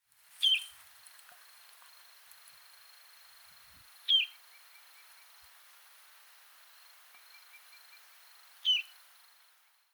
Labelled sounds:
Greyish-crowned Leafbird (Chloropsis lazulina)
- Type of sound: call
- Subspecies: melliana
- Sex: male
- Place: Phou Sam Soum (NE slope), Xiangkhouang, Laos
- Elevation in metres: 1900
- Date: 2021-01-20 08:20